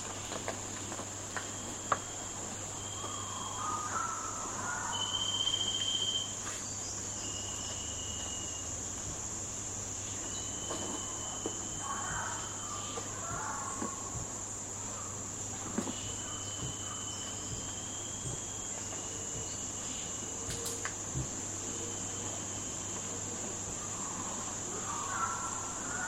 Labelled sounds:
Southern Cassowary (Casuarius casuarius)
- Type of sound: alarm call